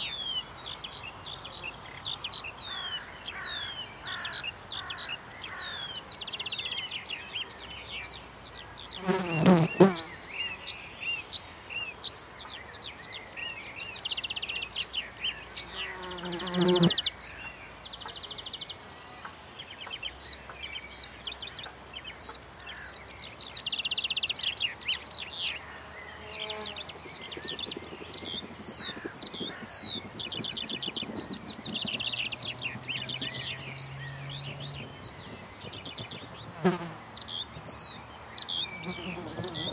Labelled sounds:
Eurasian Skylark (Alauda arvensis)
- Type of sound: song